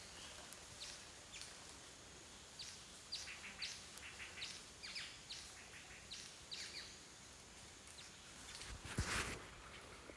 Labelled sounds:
Rufous-bellied Helmetshrike (Prionops rufiventris)
- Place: Bakoumba, Lekoko, Haut-Ogooue, Gabon
- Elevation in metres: 600
- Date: 2022-12-14 12:30